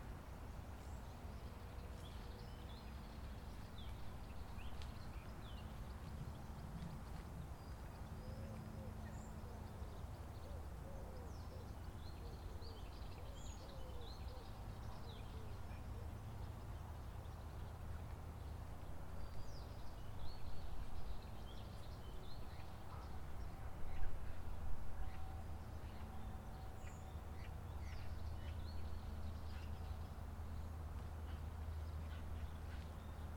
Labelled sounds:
Sardinian Warbler (Curruca melanocephala)
- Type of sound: song